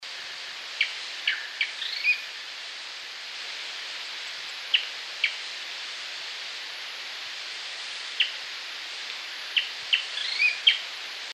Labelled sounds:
Serra do Mar Tyrant-Manakin (Neopelma chrysolophum)
- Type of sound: call, song
- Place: Estação Ecológica de Bananal, Bananal, São Paulo, Brazil
- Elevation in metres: 1350
- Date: 1995-03-18 17:54
- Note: DCB 070-12f